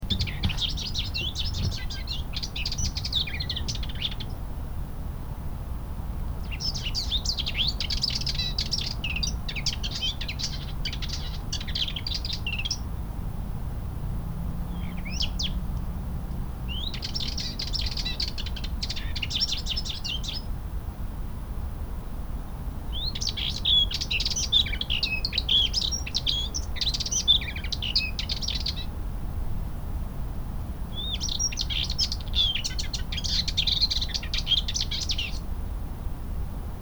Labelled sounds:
Eastern Subalpine Warbler (Curruca cantillans)
- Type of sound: song
- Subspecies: cantillans
- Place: Comune di Rovereto, Provincia di Trento, Trentino-Alto Adige, Italy
- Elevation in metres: 750
- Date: 2019-05-26 09:45